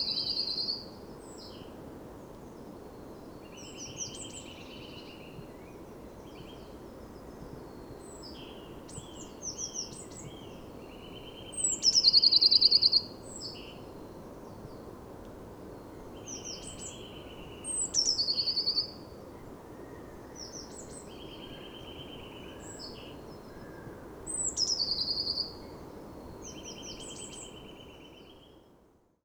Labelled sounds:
Eurasian Blue Tit (Cyanistes caeruleus)